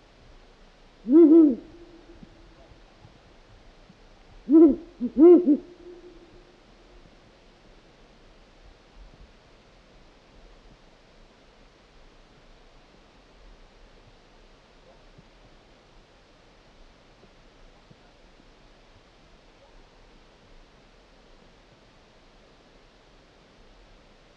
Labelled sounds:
Ural Owl (Strix uralensis)
- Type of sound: song